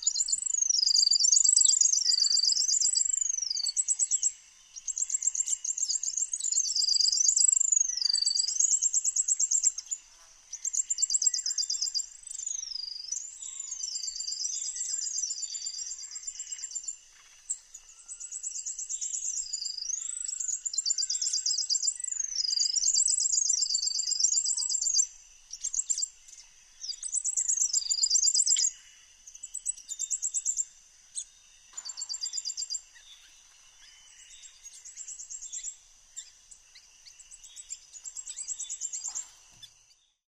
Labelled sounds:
Forest Penduline Tit (Anthoscopus flavifrons)